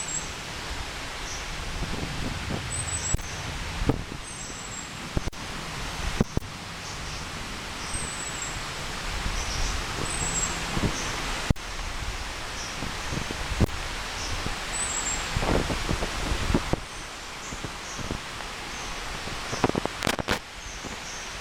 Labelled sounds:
Sulphur-billed Nuthatch (Sitta oenochlamys)
- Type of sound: call